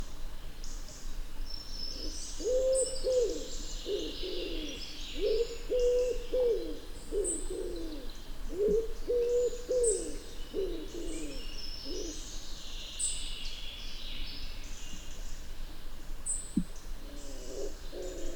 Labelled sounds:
Common Wood Pigeon (Columba palumbus)
- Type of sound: song
- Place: Bagnères-de-Bigorre, Hautes-Pyrénées, Languedoc-Roussillon Midi-Pyrénées, France
- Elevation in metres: 750
- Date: 2016-07-01 13:00
- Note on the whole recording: 65 - Bagnères-de-Bigorre, Vallon du Salut le 1er juillet 2016. Chant. Amplified 18x